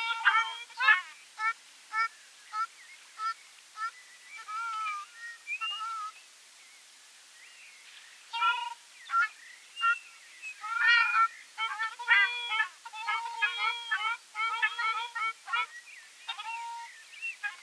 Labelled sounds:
Ruddy Shelduck (Tadorna ferruginea)
- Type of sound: call